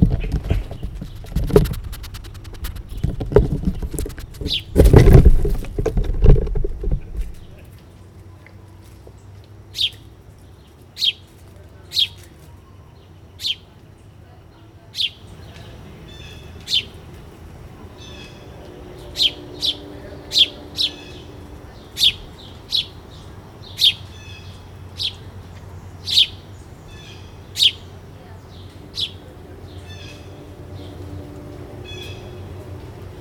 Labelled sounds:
House Sparrow (Passer domesticus)